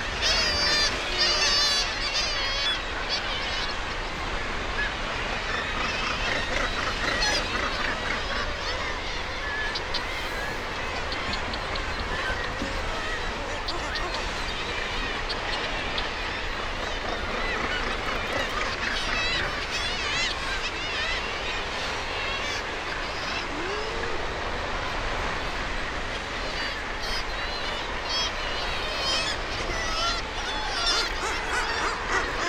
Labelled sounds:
Black-legged Kittiwake (Rissa tridactyla)